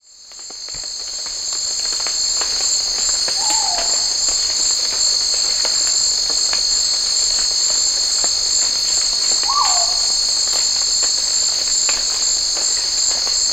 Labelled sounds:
Tawny-bellied Screech Owl (Megascops watsonii)
- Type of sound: call
- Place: Carbet Toubo, French Guiana
- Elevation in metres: 50